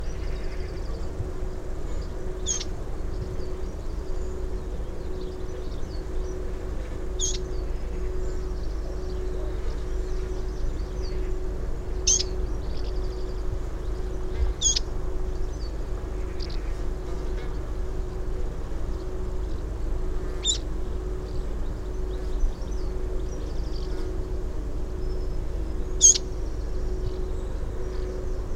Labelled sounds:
Eurasian Blackcap (Sylvia atricapilla)
- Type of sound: call
- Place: Ireland (near Mallow), Cork, County Cork, Ireland
- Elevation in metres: 60
- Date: 2021-07-18 13:00